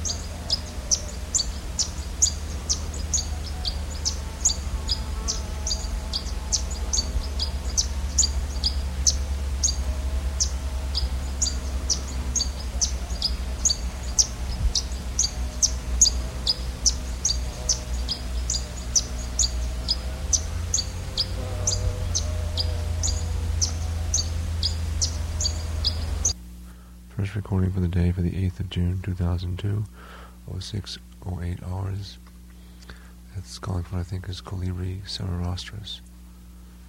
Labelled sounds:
White-vented Violetear (Colibri serrirostris)
- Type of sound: song